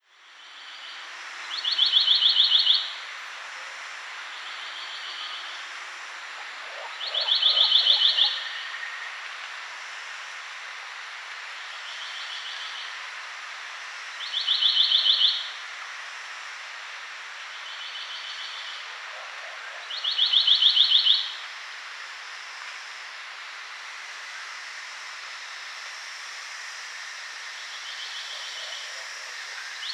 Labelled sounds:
Pale-blue Monarch (Hypothymis puella)
- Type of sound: call, song
- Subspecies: puella
- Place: Bogani Nani Wartabone, Tambun Maleo Sanctuary, Dumoga Timur, Bolaang Mongondow Regency, North Sulawesi, Indonesia
- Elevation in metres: 130
- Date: 2023-07-29 17:12